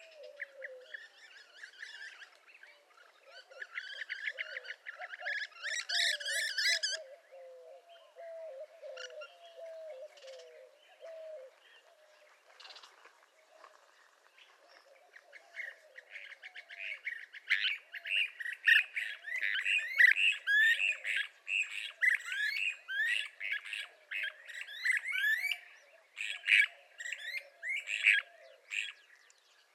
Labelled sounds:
Brown-crested Flycatcher (Myiarchus tyrannulus)
- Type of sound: call